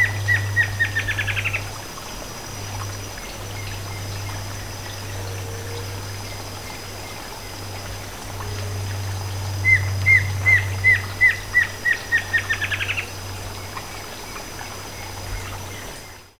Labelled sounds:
Plain Antvireo (Dysithamnus mentalis)
- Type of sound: song